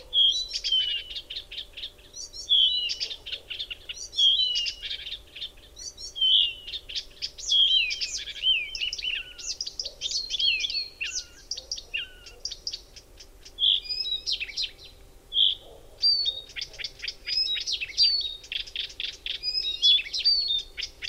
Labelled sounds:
Blyth's Reed Warbler (Acrocephalus dumetorum)